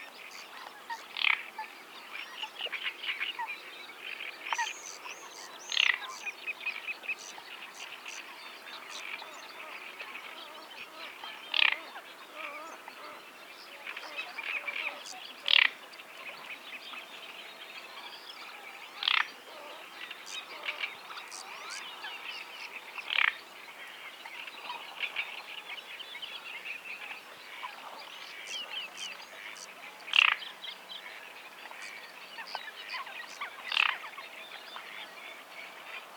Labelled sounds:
Great Reed Warbler (Acrocephalus arundinaceus)
- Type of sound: subsong
- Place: Etang de Capestang (near Montels), Hérault, Occitanie, France
- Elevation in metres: 0
- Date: 2022-05-17 18:30